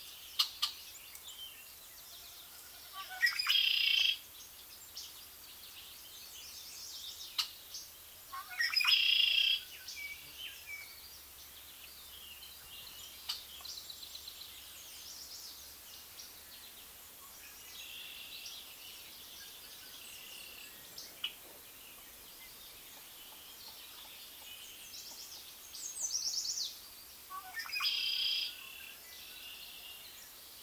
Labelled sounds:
Red-winged Blackbird (Agelaius phoeniceus)